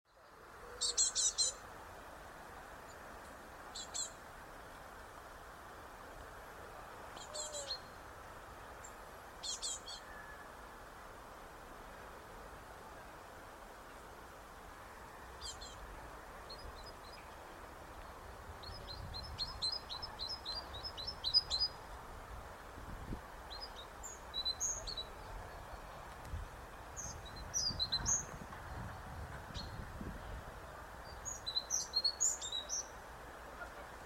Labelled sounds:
Great Tit (Parus major)
- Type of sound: begging call, call
- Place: Estuário do Âncora, Caminha, Viana do Castelo, Portugal
- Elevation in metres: 0
- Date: 2022-08-08 18:47